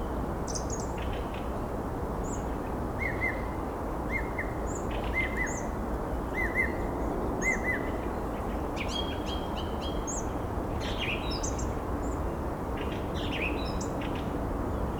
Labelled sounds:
Song Thrush (Turdus philomelos)
- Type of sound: song